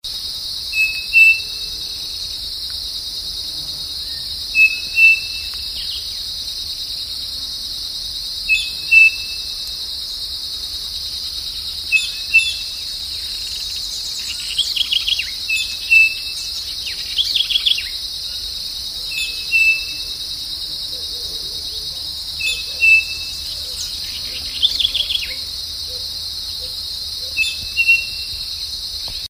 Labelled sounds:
Striped Cuckoo (Tapera naevia)
- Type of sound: song
- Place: Parque Nacional Chaco, Chaco, Argentina
- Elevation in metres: 80
- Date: 2016-11-20 17:30
- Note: Singing from dense shrubbery at edge of wet Chaco Quebrachal forest and marsh, about 8m away. Amplified with Audacity